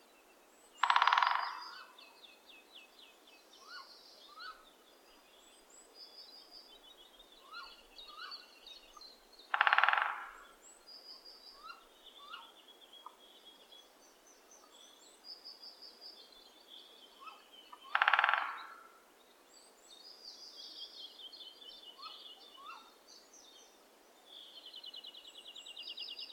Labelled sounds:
Great Grey Owl (Strix nebulosa)